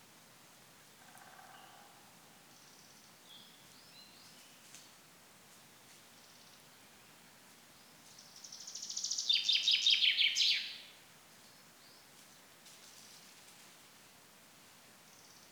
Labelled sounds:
Common Chaffinch (Fringilla coelebs)